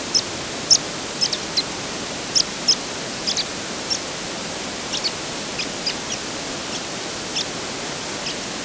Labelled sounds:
Meadow Pipit (Anthus pratensis)
- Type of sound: call, flight call
- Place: Eastern Region, Iceland
- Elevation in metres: 440
- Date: 2018-08-02 09:00